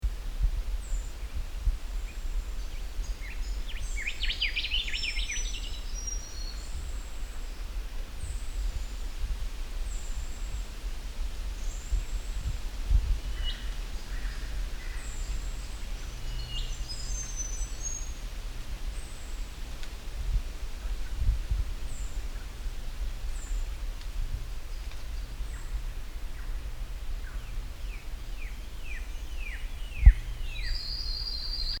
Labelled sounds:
Rufous Whistler (Pachycephala rufiventris)
- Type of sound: call, song
- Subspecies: rufiventris
- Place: Mogo Creek, Yengo National Park, New South Wales, Australia
- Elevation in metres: 240